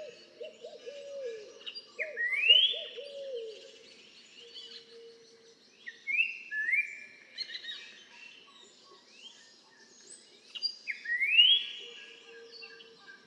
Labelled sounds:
Cinnamon-bellied Saltator (Saltator grandis)